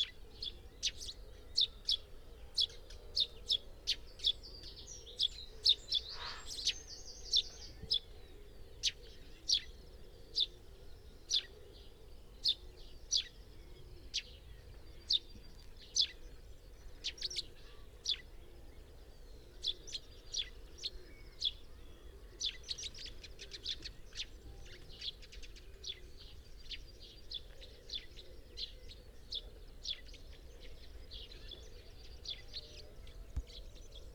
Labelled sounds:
Eurasian Tree Sparrow (Passer montanus)
- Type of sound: call